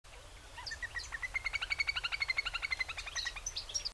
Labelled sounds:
Little Grebe (Tachybaptus ruficollis)
- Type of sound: song
- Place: laguna del rincón, córdoba, andalucía, Spain
- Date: 2017-04-10
- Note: Grabado en el carrizal de la orilla de una laguna